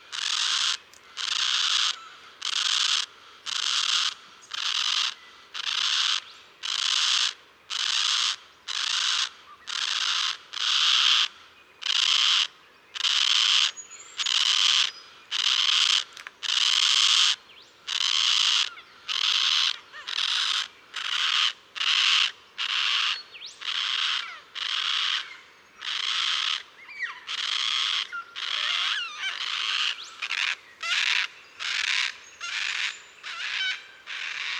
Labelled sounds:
Yellow-tailed Black Cockatoo (Zanda funerea)
- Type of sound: call